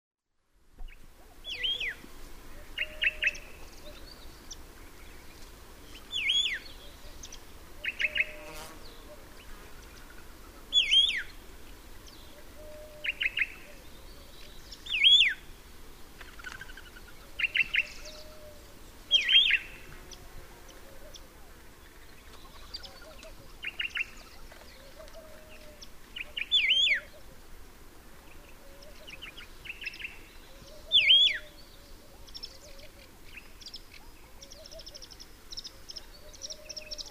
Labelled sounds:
Tristram's Starling (Onychognathus tristramii)
- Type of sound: call
- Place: Ayn Hamran, Dhofar Governorate, Oman
- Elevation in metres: 110
- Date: 2023-01-25 08:00